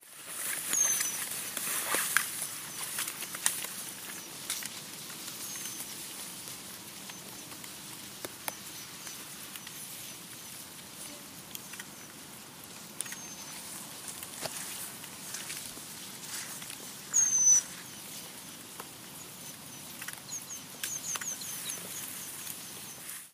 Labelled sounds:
Black-headed Penduline Tit (Remiz macronyx)
- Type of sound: call
- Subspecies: neglectus
- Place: Babolsar, Mazandaran Province, Iran
- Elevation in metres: -20
- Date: 2019-04-24 08:00